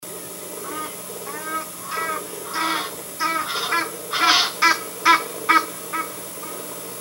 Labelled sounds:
Egyptian Goose (Alopochen aegyptiaca)
- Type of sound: call
- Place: Treetops Lodge, Aberdares National Park, Kenya
- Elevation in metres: 2100
- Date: 1997-08-17
- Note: Several of these noisy geese around the pond at Treetops, video grab converted to digital